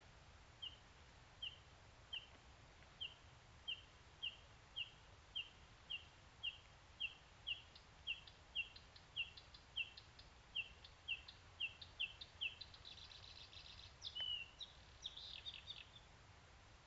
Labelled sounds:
Bluethroat (Luscinia svecica)
- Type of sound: song
- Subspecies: volgae
- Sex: male
- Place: Poretskiy rayon, Chuvashia, Russian Federation
- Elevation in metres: 80
- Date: 2013-04-20 21:30
- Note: imitation: whinchat, redstart and martins